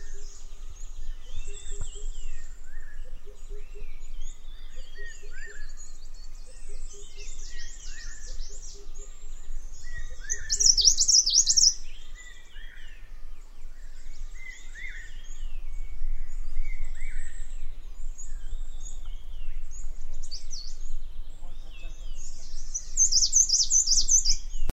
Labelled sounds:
Blyth's Leaf Warbler (Phylloscopus reguloides)
- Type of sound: song